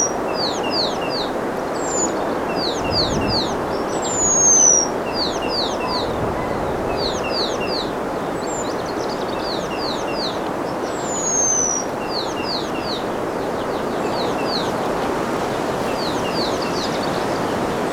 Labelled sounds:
Chinese Penduline Tit (Remiz consobrinus)
- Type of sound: song